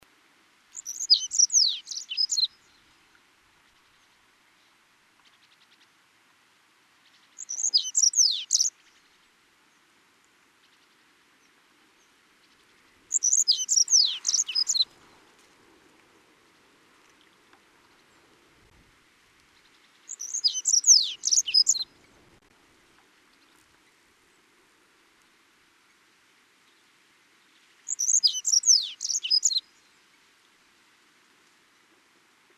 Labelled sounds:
Hellmayr's Pipit (Anthus hellmayri)
- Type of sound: song
- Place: Conceicao de Ibitipoca, MG, Brazil
- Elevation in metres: 1400
- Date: 2001-03-15 07:49
- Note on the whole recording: Ibitipoca State Park. Campo rupestre with a few scattered bushes. Several takes of bird recorded earlier in XC84404. Ten minutes after playback